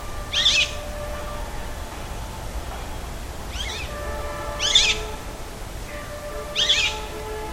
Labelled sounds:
Large Cuckooshrike (Coracina macei)
- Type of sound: call
- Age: adult
- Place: Jahangirnagar University, Savar Upazila (near Savar Union), Dhaka District, Dhaka Division, Bangladesh
- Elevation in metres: 5
- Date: 2021-01-01 11:00
- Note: 0:07